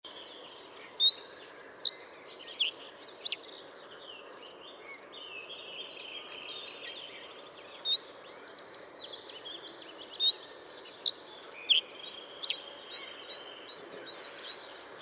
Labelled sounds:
Common Reed Bunting (Emberiza schoeniclus)
- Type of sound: song
- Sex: male
- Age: adult
- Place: Geel, Antwerpen, Vlaanderen, Belgium
- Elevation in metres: 10
- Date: 2020-05-07 08:20